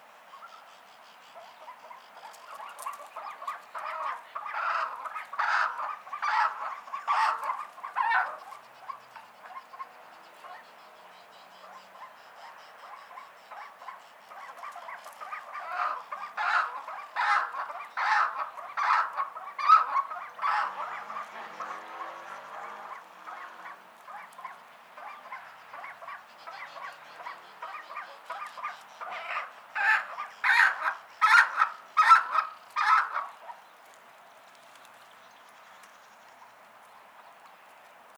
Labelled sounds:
Cape Spurfowl (Pternistis capensis)